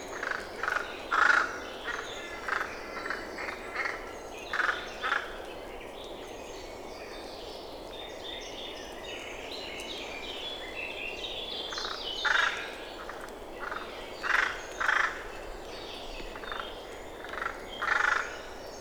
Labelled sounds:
Carrion Crow (Corvus corone)
- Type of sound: call